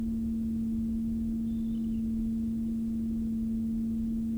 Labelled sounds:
Water Rail (Rallus aquaticus)
- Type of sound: nocturnal flight call
- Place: Arrondissement de Carpentras (near Bédoin), Vaucluse, Provence-Alpes-Côte d'Azur, France
- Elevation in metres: 340
- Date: 2022-03-16 23:30